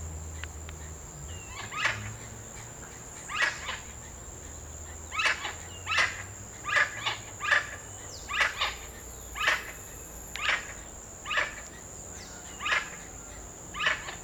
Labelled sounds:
Colombian Chachalaca (Ortalis columbiana)
- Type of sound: call